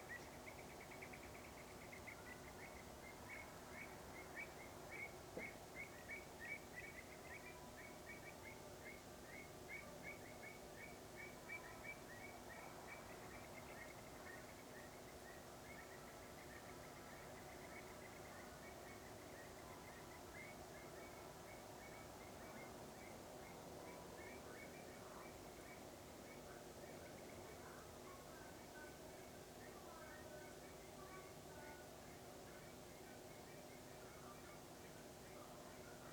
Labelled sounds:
Pied Avocet (Recurvirostra avosetta)